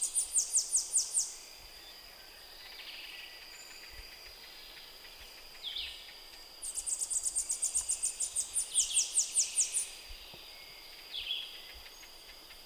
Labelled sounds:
Bananaquit (Coereba flaveola)
- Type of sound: song